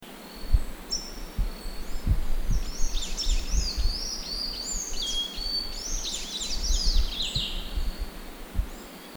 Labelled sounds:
Sayaca Tanager (Thraupis sayaca)
- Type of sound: song
- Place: Taquara - Belmonte, Bahia, Brazil
- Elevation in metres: 220
- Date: 2012-10-22 06:30
- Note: FNJV 30049 - Casa da Floresta